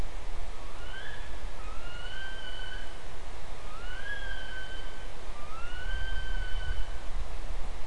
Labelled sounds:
Tawny Owl (Strix aluco)
- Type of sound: call
- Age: adult
- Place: Gmina Lutowiska, Powiat bieszczadzki, Podkarpackie, Poland
- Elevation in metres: 800
- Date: 2020-05-17 4:00
- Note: Automatic record, mixed forest probably female, atypical call